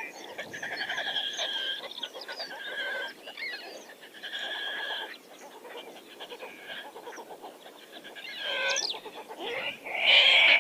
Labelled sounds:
Red-necked Grebe (Podiceps grisegena)
- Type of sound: call